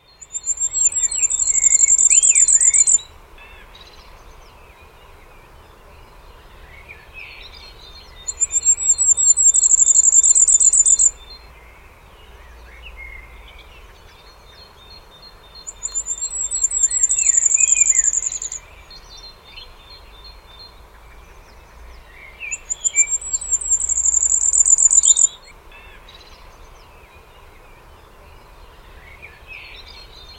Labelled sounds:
Common Firecrest (Regulus ignicapilla)
- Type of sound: song
- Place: Corte, Corsica, France
- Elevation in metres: 550
- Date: 2011-03-31 07:00